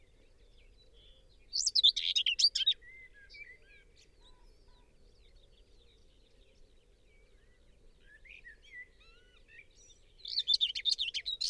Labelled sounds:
Common Whitethroat (Curruca communis)
- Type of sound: song
- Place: Ryedale District (near West Lutton), North Yorkshire, England, United Kingdom
- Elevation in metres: 90
- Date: 2015-05-14 05:32